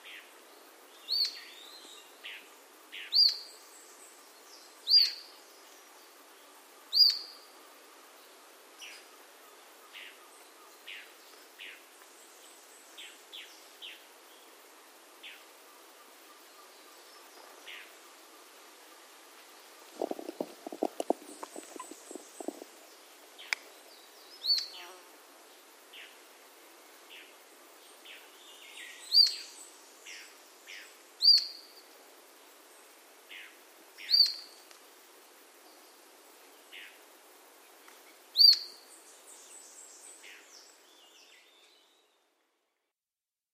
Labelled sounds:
Rough-legged Tyrannulet (Phyllomyias burmeisteri)
- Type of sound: call
- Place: Parque Estadual Intervales, SP, Brazil
- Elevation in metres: 800
- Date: 2016-09-11 09:00